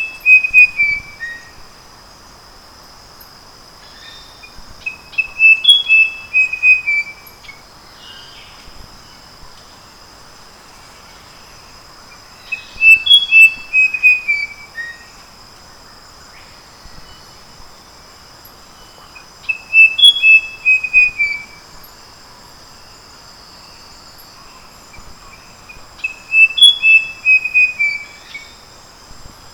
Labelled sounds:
Northern Fantail (Rhipidura rufiventris)
- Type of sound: call